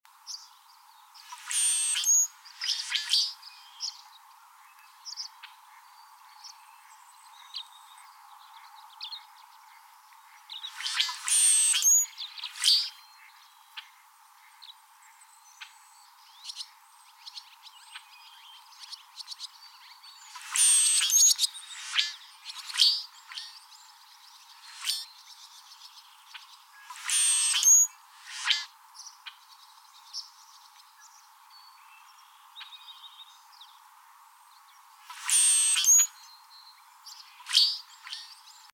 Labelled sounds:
Brewer's Blackbird (Euphagus cyanocephalus)
- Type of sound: call, song
- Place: Port Susan Bay, Snohomish County, WA, United States
- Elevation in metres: 2
- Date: 2009-04-19 8:45